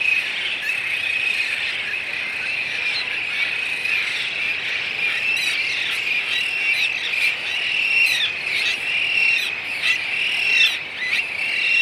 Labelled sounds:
Cassin's Auklet (Ptychoramphus aleuticus)
- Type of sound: song